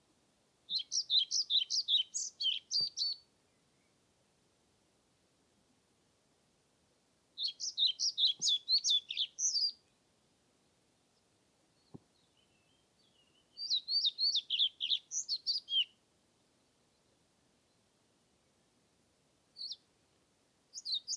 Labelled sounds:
European Pied Flycatcher (Ficedula hypoleuca)
- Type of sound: song